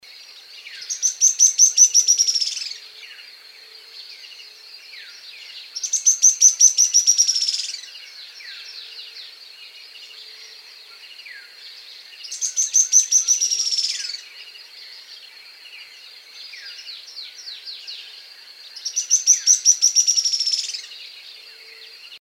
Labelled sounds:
Grey-headed Spinetail (Cranioleuca semicinerea)
- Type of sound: song
- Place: Araripe National Forest, Crato, Ceará State, Brazil
- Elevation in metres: 900
- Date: 2006-01-11 05:20
- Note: Singing just before sunrise